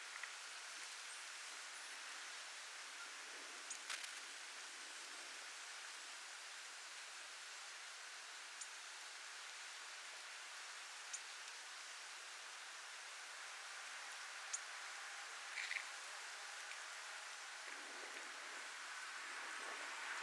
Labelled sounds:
Rusty-browed Warbling Finch (Microspingus erythrophrys)